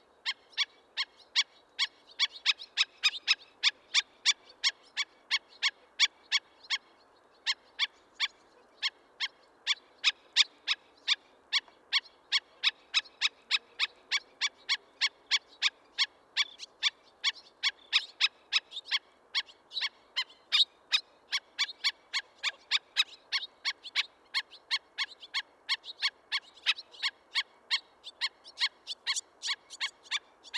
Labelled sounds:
Black-necked Stilt (Himantopus mexicanus)
- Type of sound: alarm call